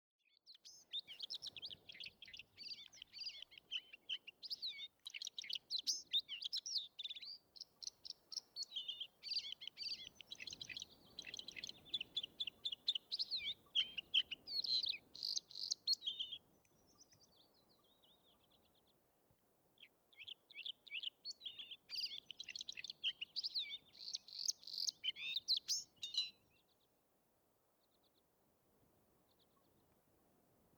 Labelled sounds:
Bluethroat (Luscinia svecica)
- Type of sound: song
- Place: Folldal, county of Hedmark, Norway
- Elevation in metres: 950
- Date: 2016-06-24 11:50